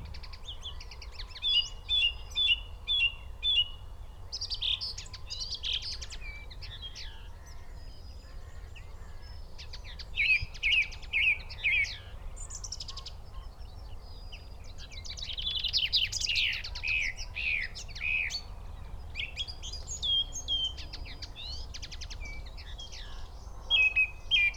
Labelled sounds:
Song Thrush (Turdus philomelos)
- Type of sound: song